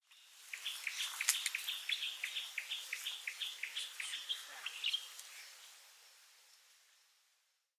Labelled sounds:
Yellow-breasted Apalis (Apalis flavida)
- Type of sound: song
- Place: Marakissa, Kombo Central, West Coast Region, Gambia
- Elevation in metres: 20
- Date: 2017-02-13 10:00